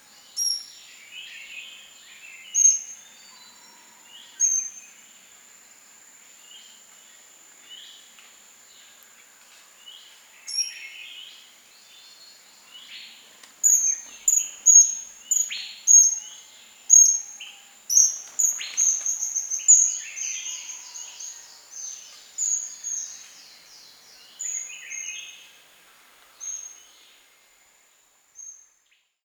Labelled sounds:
Oriental Dwarf Kingfisher (Ceyx erithaca)
- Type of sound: call